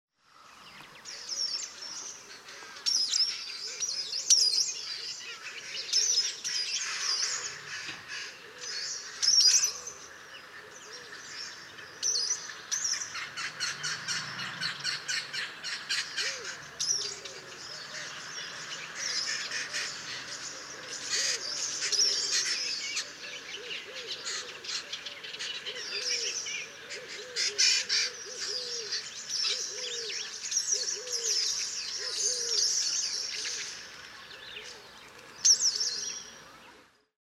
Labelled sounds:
Black-winged Lovebird (Agapornis taranta)
- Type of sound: call
- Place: Simbo resort, Lake Langano, Ethiopia
- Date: 2015-12-08 8:00